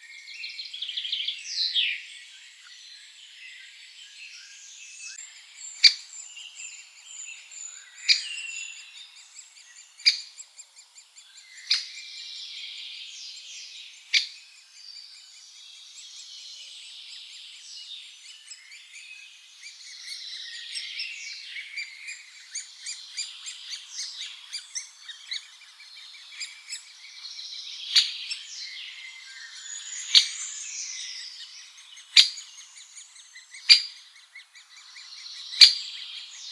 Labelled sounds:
Great Spotted Woodpecker (Dendrocopos major)